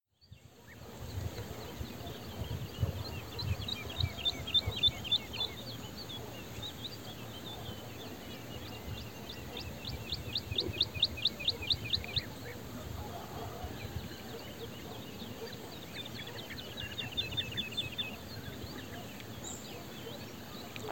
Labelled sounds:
Woodlark (Lullula arborea)
- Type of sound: song
- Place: Cuenca Alta del Manzanares (near Miraflores de la Sierra), Madrid, Comunidad de Madrid, Spain
- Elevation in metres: 1000
- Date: 2020-05-17 8:49